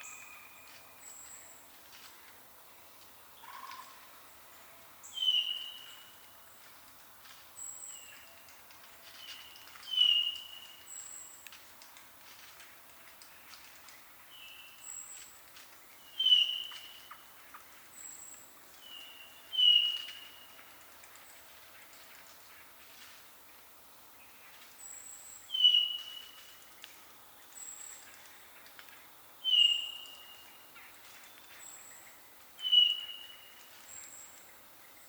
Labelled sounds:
Hermit Thrush (Catharus guttatus)
- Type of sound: call